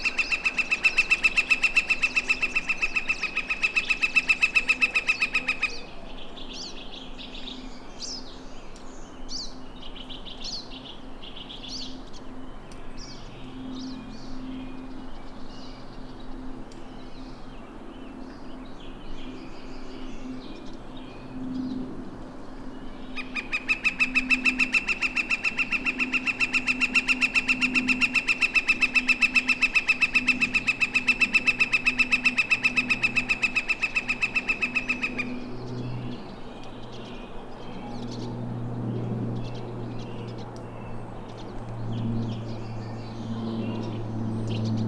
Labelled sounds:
Northern Flicker (Colaptes auratus)
- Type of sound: song